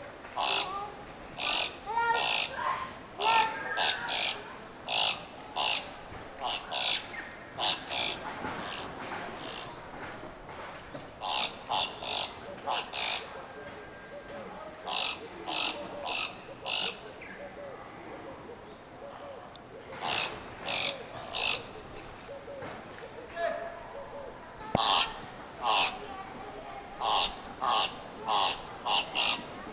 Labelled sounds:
Thick-billed Raven (Corvus crassirostris)
- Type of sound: song